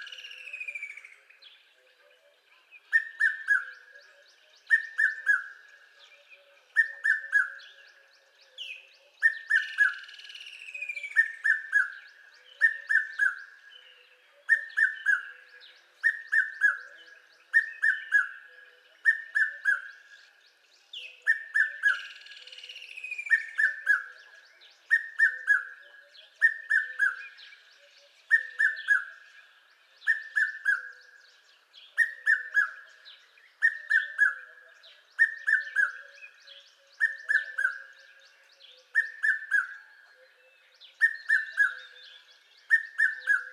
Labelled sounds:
Red-chested Cuckoo (Cuculus solitarius)
- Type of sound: song